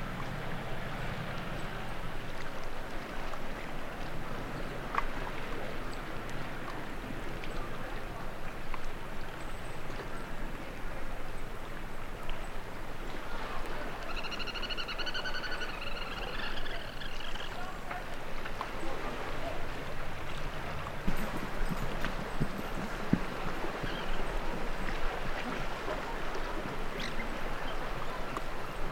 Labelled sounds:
Surfbird (Calidris virgata)
- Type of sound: call